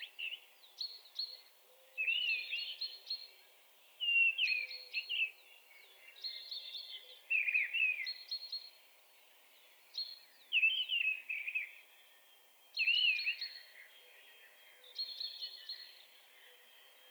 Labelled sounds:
Mistle Thrush (Turdus viscivorus)
- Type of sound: song